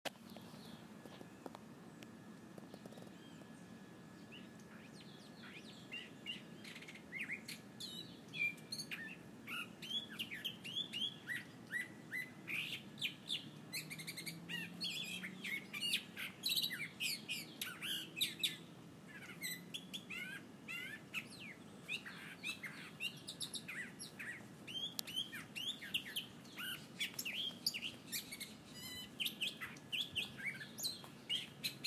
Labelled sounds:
Long-billed Thrasher (Toxostoma longirostre)
- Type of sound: song
- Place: Bentsen-Rio Grande SP, Texas, United States
- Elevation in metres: 40
- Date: 2017-01-02 09:30